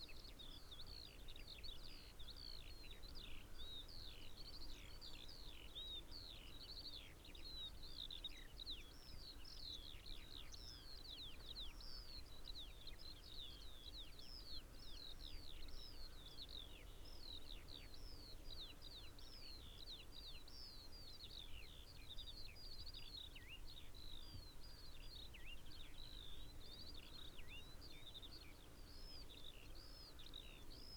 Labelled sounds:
Eurasian Skylark (Alauda arvensis)
- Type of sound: song